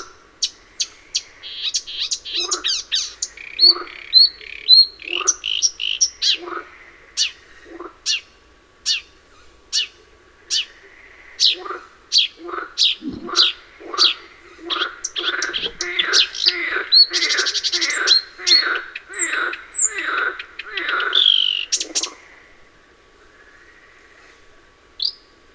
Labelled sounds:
Marsh Warbler (Acrocephalus palustris)
- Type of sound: song